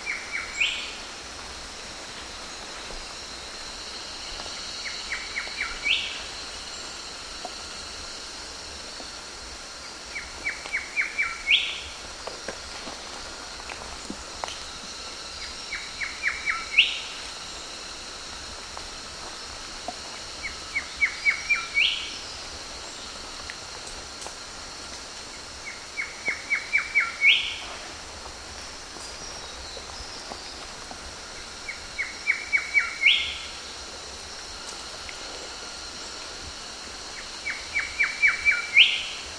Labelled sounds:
Sulphur-vented Whistler (Pachycephala sulfuriventer)
- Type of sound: song